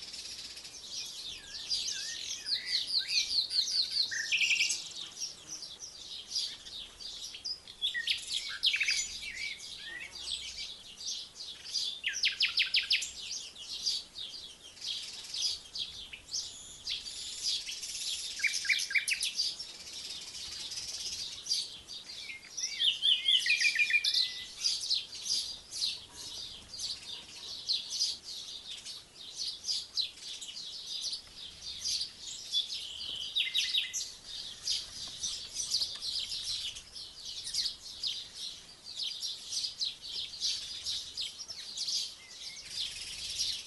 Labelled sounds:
House Sparrow (Passer domesticus)